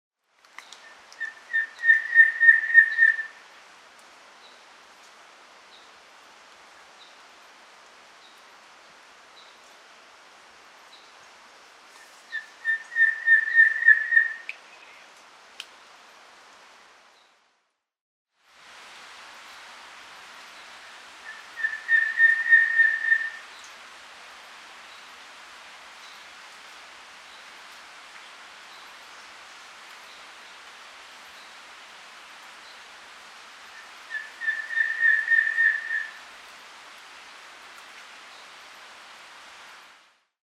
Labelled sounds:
Black Pitohui (Melanorectes nigrescens)
- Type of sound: call
- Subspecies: meeki
- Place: Bilbilokabip, Ok Tedi headwaters, Western Province, Papua New Guinea
- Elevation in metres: 1800
- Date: 2013-02-19 14:15
- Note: Two bites combined